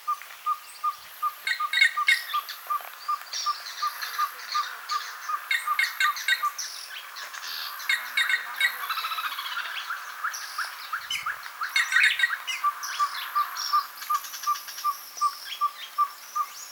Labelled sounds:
White-naped Jay (Cyanocorax cyanopogon)
- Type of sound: call